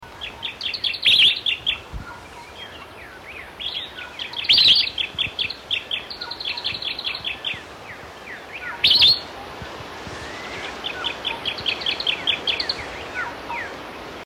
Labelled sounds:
Bar-throated Apalis (Apalis thoracica)
- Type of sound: call
- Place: Woodbush Forest, Limpopo, South Africa
- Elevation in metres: 1426
- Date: 2003-10-11
- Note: Greenbul is the loud call at about 1, 5, and 9 seconds